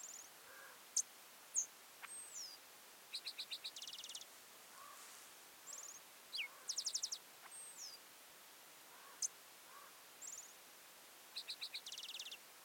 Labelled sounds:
Spotted Towhee (Pipilo maculatus)